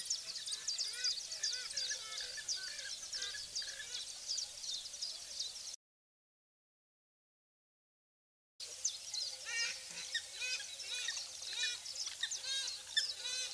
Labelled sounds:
Western Swamphen (Porphyrio porphyrio)
- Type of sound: call